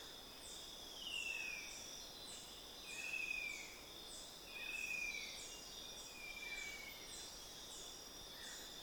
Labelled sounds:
Spotted Woodcreeper (Xiphorhynchus erythropygius)
- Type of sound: song
- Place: TCU Research Station, Costa Rica
- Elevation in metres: 700
- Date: 2011-03-18 05:30